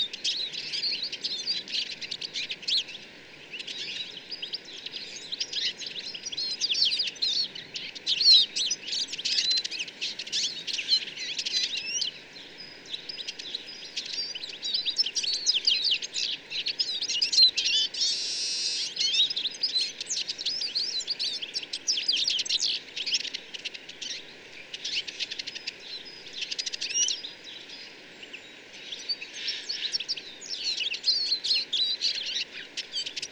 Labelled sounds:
Eurasian Siskin (Spinus spinus)
- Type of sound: song